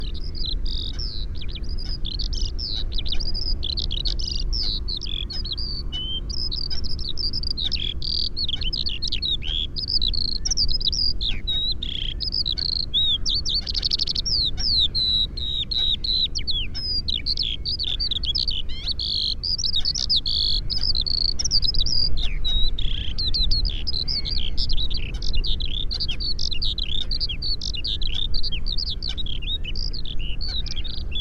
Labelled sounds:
Eurasian Skylark (Alauda arvensis)
- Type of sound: imitation, song
- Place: Ireland (near Tacumshane), Wexford, County Wexford, Ireland
- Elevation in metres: 0
- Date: 2021-06-23 18:00